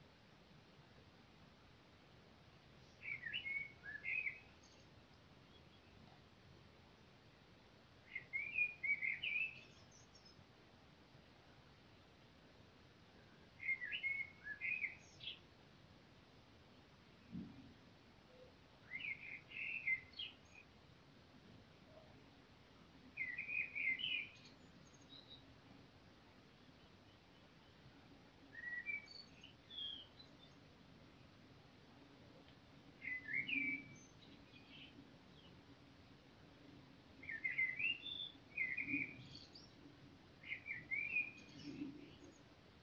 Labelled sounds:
Common Blackbird (Turdus merula)
- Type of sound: song